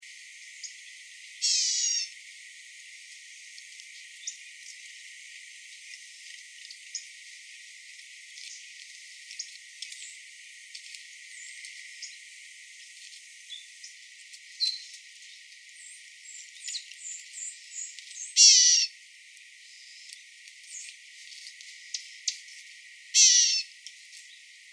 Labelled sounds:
Blue-grey Gnatcatcher (Polioptila caerulea)
- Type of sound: call
- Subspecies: obscura
- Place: Mesa, Maricopa County, Arizona, United States
- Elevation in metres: 400
- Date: 2019-09-13 17:00